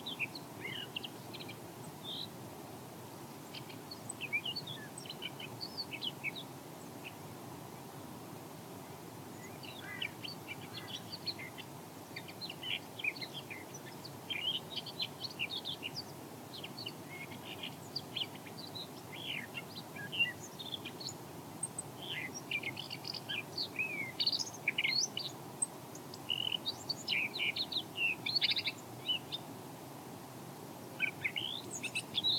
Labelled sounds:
Common Whitethroat (Curruca communis)
- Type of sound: song